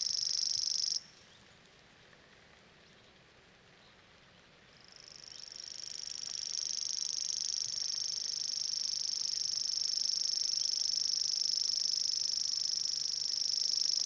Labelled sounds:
Common Grasshopper Warbler (Locustella naevia)
- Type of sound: song